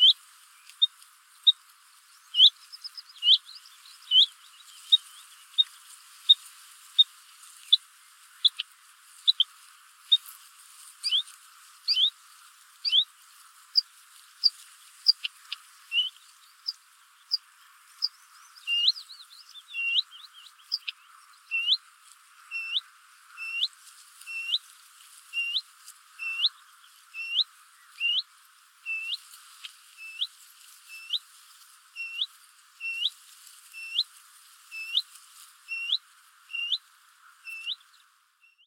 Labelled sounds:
Bluethroat (Luscinia svecica)
- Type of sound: call